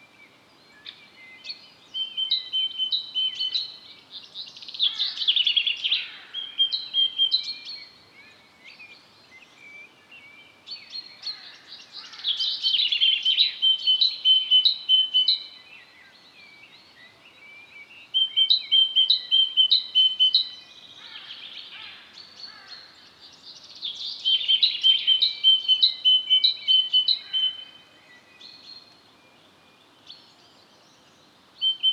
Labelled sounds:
Great Tit (Parus major)
- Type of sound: song